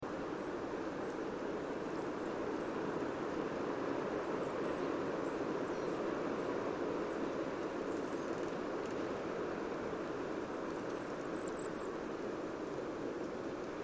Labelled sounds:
Goldcrest (Regulus regulus)
- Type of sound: call
- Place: Chamrousse, Isère, Auvergne-Rhône-Alpes, France
- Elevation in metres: 1700
- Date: 2018-12-31 08:00